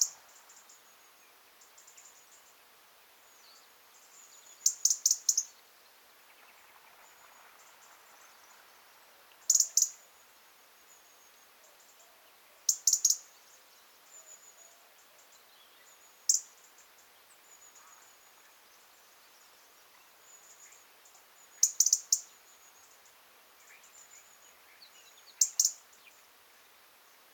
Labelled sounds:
European Robin (Erithacus rubecula)
- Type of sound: call